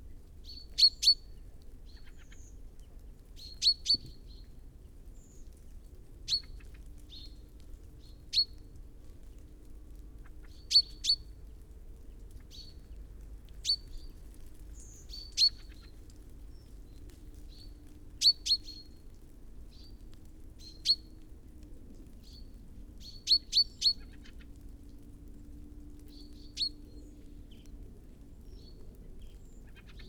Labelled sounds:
Common Chaffinch (Fringilla coelebs)
- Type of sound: call